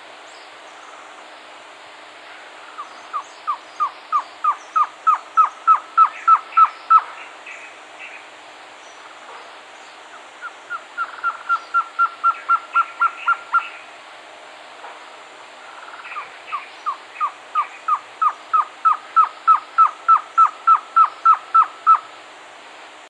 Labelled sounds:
Surucua Trogon (Trogon surrucura)